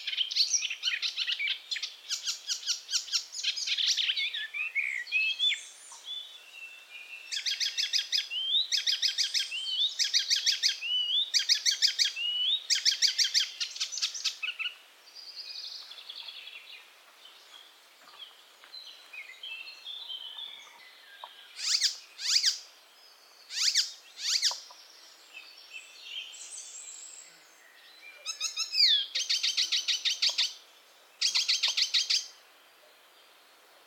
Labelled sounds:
Icterine Warbler (Hippolais icterina)
- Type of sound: song